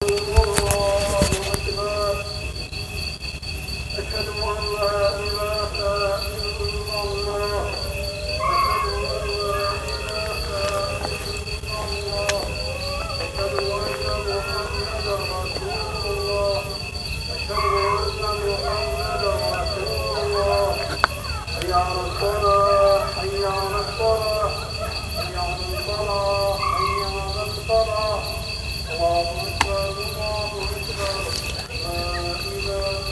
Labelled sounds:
Arabian Scops Owl (Otus pamelae)
- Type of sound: song
- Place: Ayn Hamran, Dhofar, Oman
- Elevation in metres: 90
- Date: 2016-02-24 09:33
- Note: Singing male with nearby barking dogs and mosque singing in the background